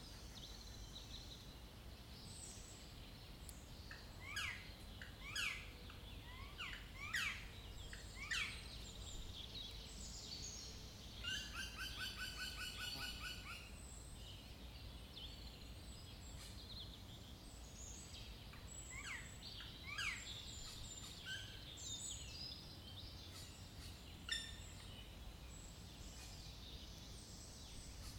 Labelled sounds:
Black Woodpecker (Dryocopus martius)
- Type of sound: call, flight call
- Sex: male
- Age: adult
- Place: Hugona Kołłątaja Dworzec autobusowy (near Jasło), jasielski, Województwo podkarpackie, Poland
- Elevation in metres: 240
- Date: 2018-06-04 09:50
- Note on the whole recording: Ptak widziany. Nagranie głosu na żywo, rejestratorem cyfrowym. Środowisko - pofałdowany teren górski poza doliną, miejscami o grząskich powierzchniach. Rejon drzew z dziuplami, poprzecinany ciekami wodnymi, od dna których wznoszą się stoki spadziste i strome. Drzewostan wielogatunkowy: grądowo - łęgowy. Zachowanie ptaka- przeloty samca w rejonie dziupli lęgowej z wydawanymi głosami zachęcającymi pisklęta do wylotu z dziupli, odzewy piskląt w dziupli. Ptak dorosły- w dobrej kondycji, samiec. Dzień pogodny, temperatura +26 stopni Celsjusza